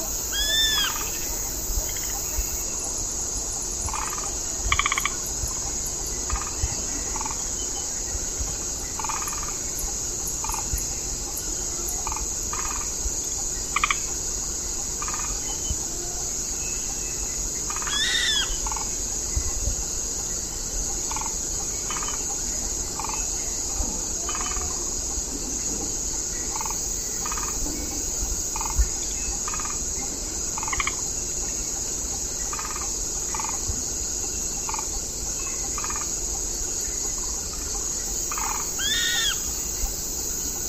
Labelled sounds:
Striped Owl (Asio clamator)
- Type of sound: call
- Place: Tipishca marsh, Sucumbios, Ecuador
- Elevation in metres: 240
- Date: 2017-11-15 18:30